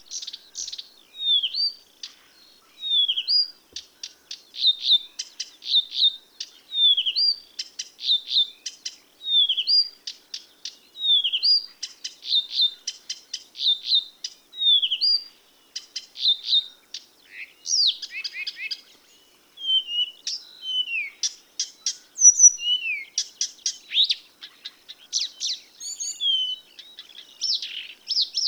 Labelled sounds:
Blyth's Reed Warbler (Acrocephalus dumetorum)